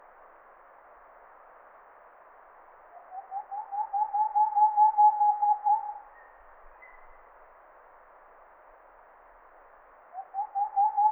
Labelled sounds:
Boreal Owl (Aegolius funereus)
- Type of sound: song
- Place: Espérou Col de la Serreyrède (near Valleraugue), Gard, Occitanie, France
- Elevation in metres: 1300
- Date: 2021-02-11 07:03